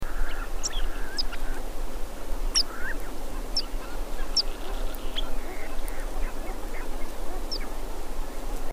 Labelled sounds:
White-rumped Sandpiper (Calidris fuscicollis)
- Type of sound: flight call
- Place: Chaplin Lake, SK, Canada
- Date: 2013-05-26 17:00